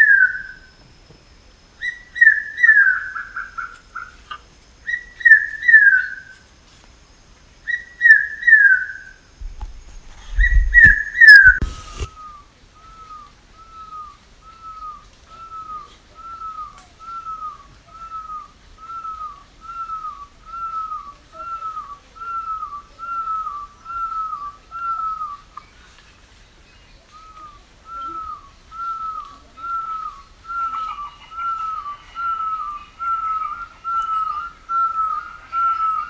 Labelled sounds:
Olive Long-tailed Cuckoo (Cercococcyx olivinus)
- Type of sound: song